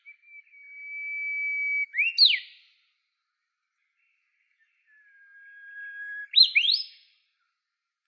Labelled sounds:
Brown-flanked Bush Warbler (Horornis fortipes)
- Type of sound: song
- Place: Hangzhou, Zhejiang, China
- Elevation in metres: 40
- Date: 2023-03-15 17:21